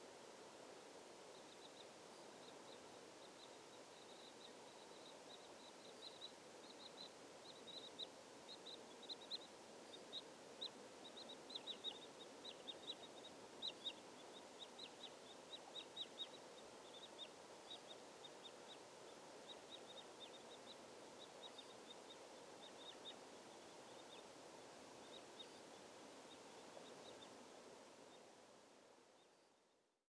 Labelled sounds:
Wood Sandpiper (Tringa glareola)
- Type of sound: nocturnal flight call